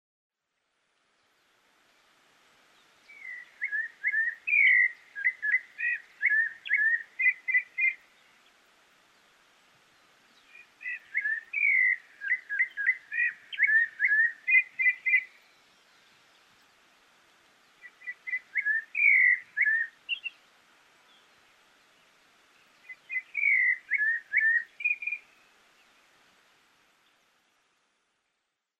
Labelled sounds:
Rufous-bellied Thrush (Turdus rufiventris)
- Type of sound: Song
- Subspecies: rufiventris
- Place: Argentina Estancia El Potrero, Gualeguaychu, Entre Rios, Argentina